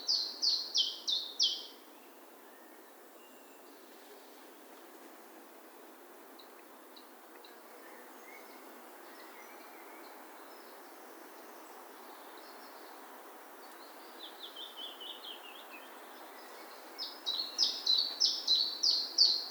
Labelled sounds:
Common Chiffchaff (Phylloscopus collybita)
- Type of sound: song